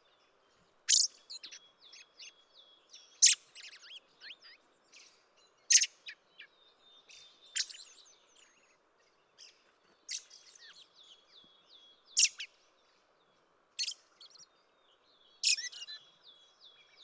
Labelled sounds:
Red-throated Thrush (Turdus ruficollis)
- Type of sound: song